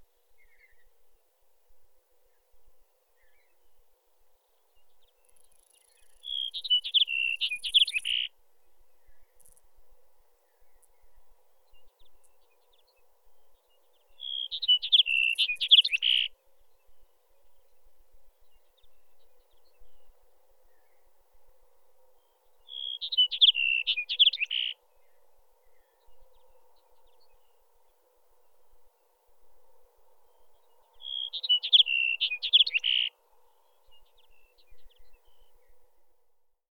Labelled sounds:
Sagebrush Sparrow (Artemisiospiza nevadensis)
- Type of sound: song